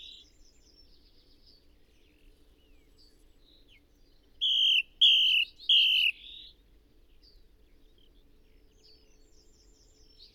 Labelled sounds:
Song Thrush (Turdus philomelos)
- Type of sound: song